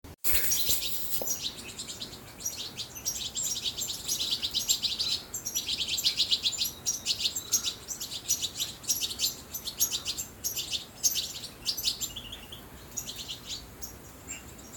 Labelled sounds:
European Goldfinch (Carduelis carduelis)
- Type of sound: begging call, call
- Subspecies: carduelis
- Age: juvenile
- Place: Malbun, Triesenberg, Liechtenstein
- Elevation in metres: 1600
- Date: 2023-08-18 06:30
- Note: Adults activly feeding begging juveniles